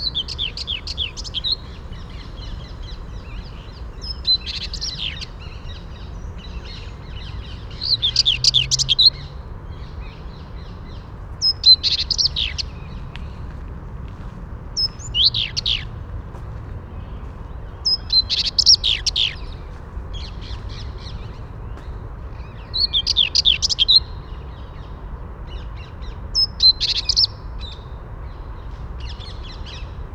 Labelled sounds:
Common Whitethroat (Curruca communis)
- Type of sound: song